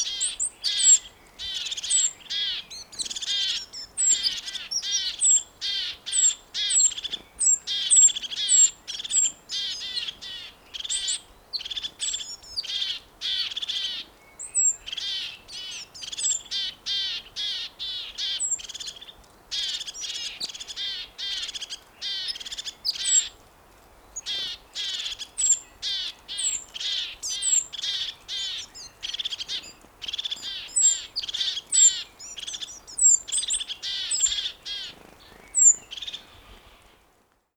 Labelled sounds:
Willow Tit (Poecile montanus)
- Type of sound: alarm call